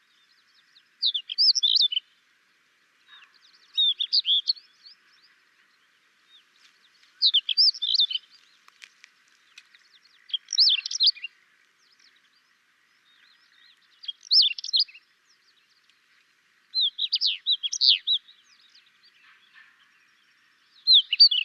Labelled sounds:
Sykes's Lark (Galerida deva)
- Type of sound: song